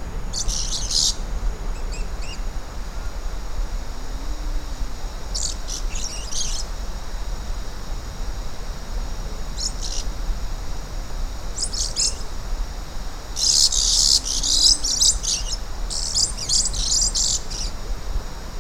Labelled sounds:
Cardinal Lory (Pseudeos cardinalis)
- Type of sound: perched birds